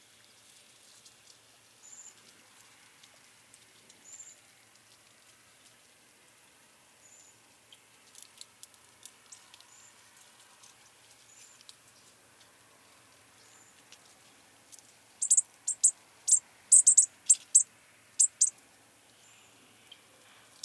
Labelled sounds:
American Bushtit (Psaltriparus minimus)
- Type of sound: call